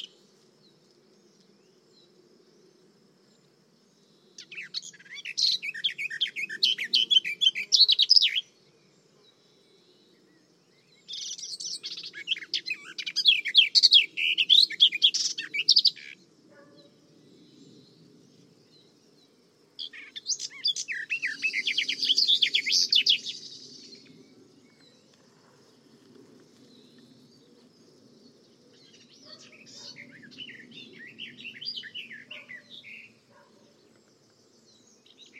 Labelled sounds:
Garden Warbler (Sylvia borin)
- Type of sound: song